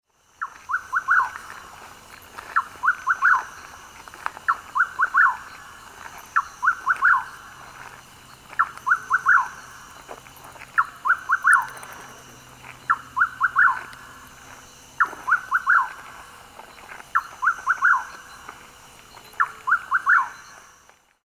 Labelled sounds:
Rufous Nightjar (Antrostomus rufus)
- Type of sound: canto
- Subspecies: rufus
- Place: FLONA de Carajás, Brazil
- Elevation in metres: 670
- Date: 2019-09-25 18:35